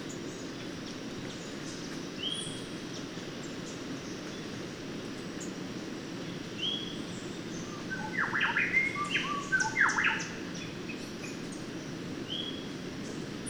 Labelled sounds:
Whiskered Wren (Pheugopedius mystacalis)
- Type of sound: song